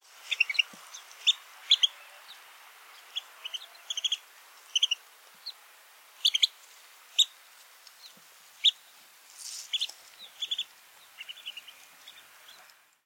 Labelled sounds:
Long-billed Dowitcher (Limnodromus scolopaceus)
- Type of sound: flight call
- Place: St. Paul Island, Alaska, United States
- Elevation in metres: 4
- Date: 2012-08-27 12:00